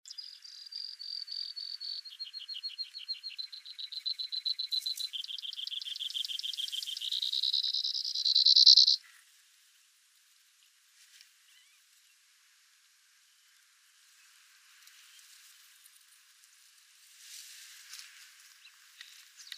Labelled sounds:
Brewer's Sparrow (Spizella breweri)
- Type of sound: song
- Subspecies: breweri
- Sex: male
- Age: adult
- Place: Eureka, Eureka County, Nevada, United States
- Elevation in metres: 1900
- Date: 2018-06-07 09:05
- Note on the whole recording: [some of the high-pitched parts are no longer audible to my aging ears without disproportionate amplification]